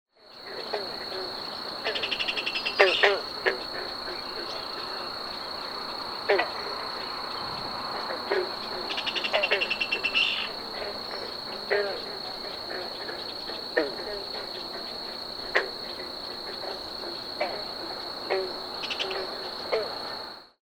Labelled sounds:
Virginia Rail (Rallus limicola)
- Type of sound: kicker call
- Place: Huntingdon Valley, PA, United States
- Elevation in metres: 50
- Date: 2017-07-16 06:30